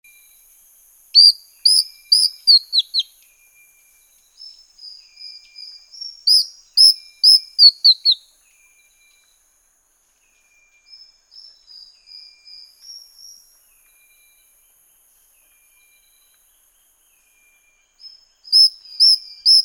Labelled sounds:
Esmeraldas Antbird (Sipia nigricauda)
- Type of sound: song
- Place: La Union Road, 6.5 km NW of Alto Tambo, Esmeraldas, Ecuador
- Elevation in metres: 600
- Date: 2012-02-21 09:20
- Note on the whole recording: response to playback. Song from a pair of birds, with the focus being on the female (seen very well so gender confirmed), while the male is well off target. Both were singing just off the ground, with the female being on a large log